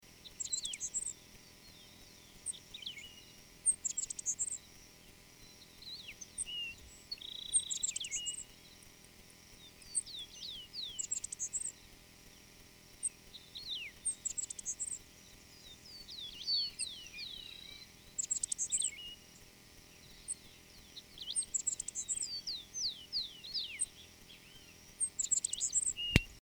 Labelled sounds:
Black-masked Finch (Coryphaspiza melanotis)
- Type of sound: song
- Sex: male
- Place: São João Del Rei, São João Del Rei, Minas Gerais, Brazil
- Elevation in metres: 1070
- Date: 2013-10-19 06:54
- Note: Recording about 5 meters away